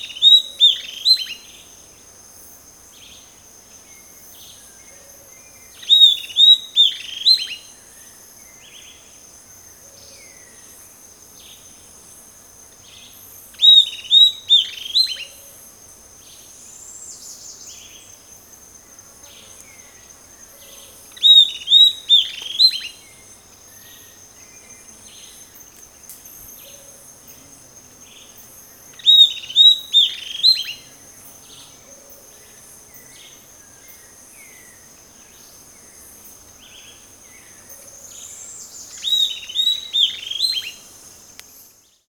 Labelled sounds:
Southern Antpipit (Corythopis delalandi)
- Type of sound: song